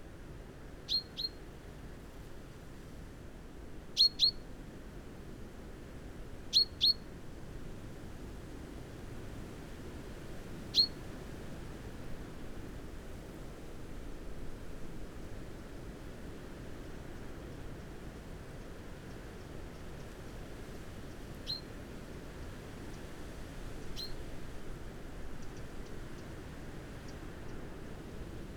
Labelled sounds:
Common Chaffinch (Fringilla coelebs)
- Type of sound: call